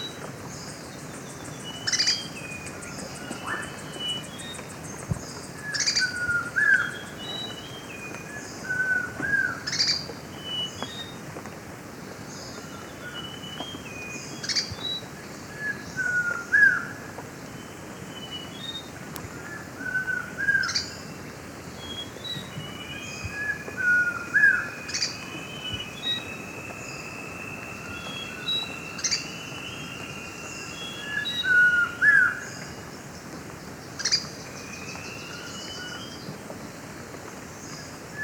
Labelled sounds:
Chestnut-crowned Antpitta (Grallaria ruficapilla)
- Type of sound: song